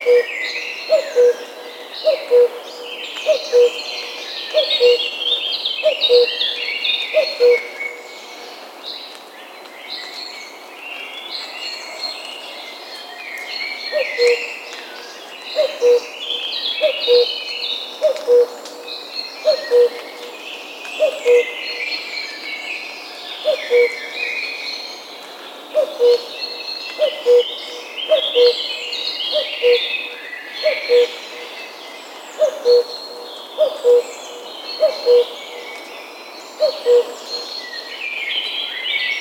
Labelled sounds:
Common Cuckoo (Cuculus canorus)
- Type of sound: song
- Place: Augsburg, Siebenbrunner Strasse, (We), Germany
- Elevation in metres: 500
- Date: 2014-05-10 06:30